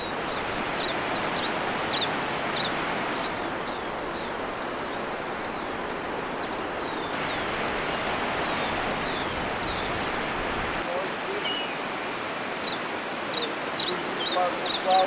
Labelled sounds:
Peruvian Sierra Finch (Phrygilus punensis)
- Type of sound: song
- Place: Rio Chonta, Valle de Sangal, Cajamarca, Peru
- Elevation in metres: 2900
- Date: 2014-05-15 07:00
- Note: Recorded in open, brushy habitat above the river. Confirmed by Dan Lane